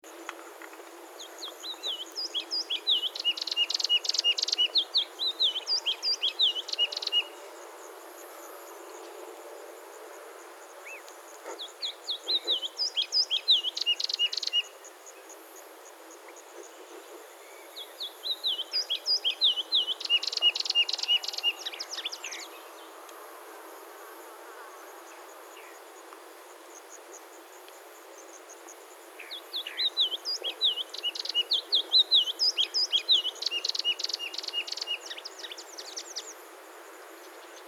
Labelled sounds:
Plumbeous Seedeater (Sporophila plumbea)
- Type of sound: song
- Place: Santana do Riacho, Minas Gerais, Brazil
- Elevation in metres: 800
- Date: 2013-12-21 10:30